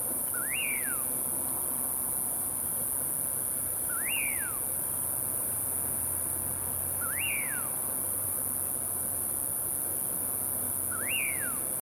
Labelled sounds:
Pauraque (Nyctidromus albicollis)
- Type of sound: call
- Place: Corpus Christi, Nueces County, Texas, United States
- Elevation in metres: 10
- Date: 2019-02-11 18:40